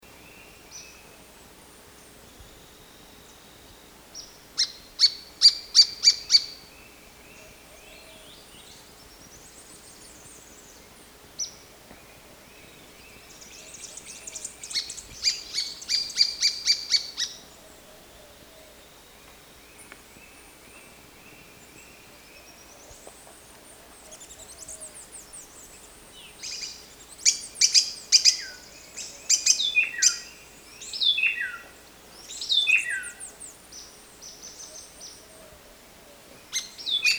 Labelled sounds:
Uniform Treehunter (Thripadectes ignobilis)
- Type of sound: call, song
- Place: Reserva Natural La Planada, Ricaurte, Narino, Colombia
- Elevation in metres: 1400
- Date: 2017-07-30 07:00